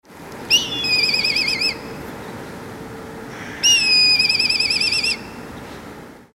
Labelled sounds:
Black Kite (Milvus migrans)
- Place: Zheleznogorsk, Zheleznogorsk, Krasnoyarskiy kray, Russian Federation
- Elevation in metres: 170
- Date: 2020-07-15 17:30